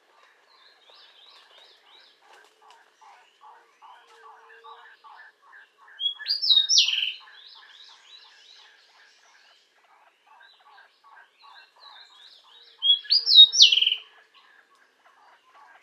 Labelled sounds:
Happy Wren (Pheugopedius felix)
- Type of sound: song